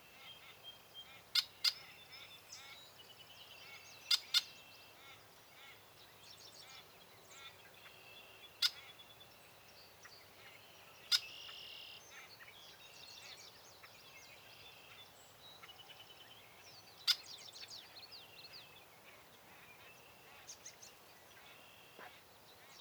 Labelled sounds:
Red-winged Blackbird (Agelaius phoeniceus)